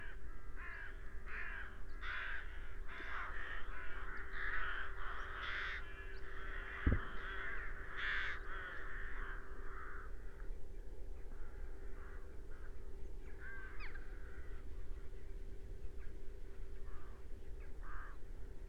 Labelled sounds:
Rook (Corvus frugilegus)
- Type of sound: call, flight call, wingbeats
- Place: Ryedale District (near West Lutton), North Yorkshire, England, United Kingdom
- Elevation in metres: 100
- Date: 2016-12-17 08:31